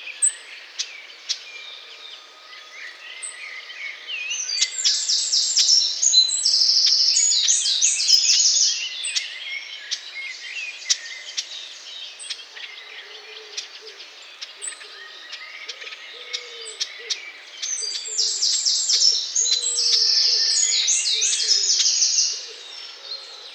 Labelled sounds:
Garden Warbler (Sylvia borin)